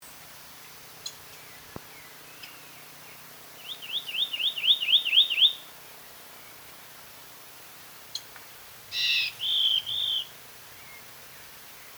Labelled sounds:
Lemon-chested Greenlet (Hylophilus thoracicus)
- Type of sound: call, song
- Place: Reserva Ecológica de Guapi Açu (REGUA), RJ, Brazil
- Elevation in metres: 30
- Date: 2017-10-05 11:30
- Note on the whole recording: Songs and calls from about 30ft away in early successional Atlantic rain forest